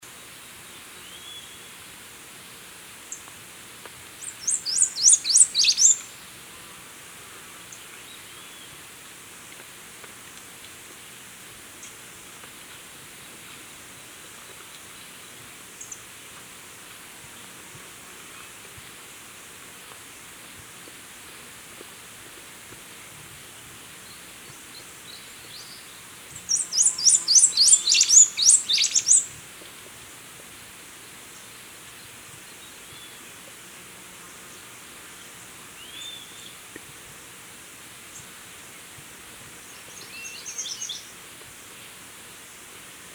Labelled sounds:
Blue-and-yellow Tanager (Rauenia bonariensis)
- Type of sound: song
- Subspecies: darwinii
- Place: Loja: Papaya, s bank of Río Paquishapa, Ecuador
- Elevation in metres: 1950
- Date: 1992-11-04